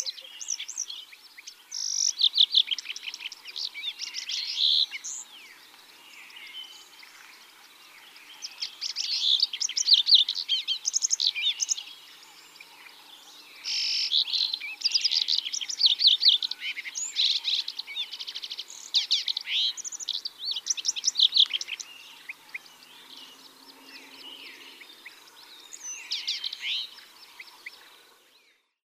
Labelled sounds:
Brimstone Canary (Crithagra sulphurata)
- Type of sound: song